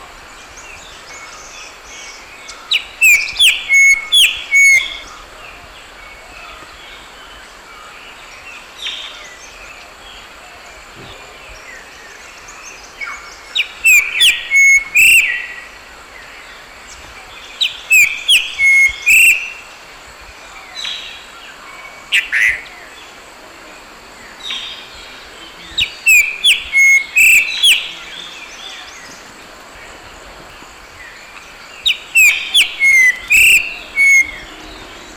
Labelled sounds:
White-bellied Drongo (Dicrurus caerulescens)
- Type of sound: song
- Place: Kudawa town, Ratnapura, Sabaragamuwa Province, Sri Lanka
- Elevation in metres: 300
- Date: 2007-03-09 06:30
- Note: One in big tree opposite Blue Magpie Lodge